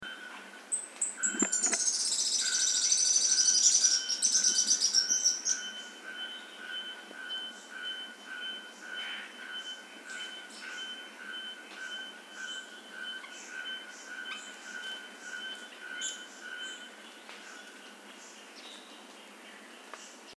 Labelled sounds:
Pallid Spinetail (Cranioleuca pallida)
- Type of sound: song
- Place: Reserva Biológica do Tinguá, Nova Iguaçu, RJ, Brazil
- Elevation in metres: 850
- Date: 2021-07-29 10:00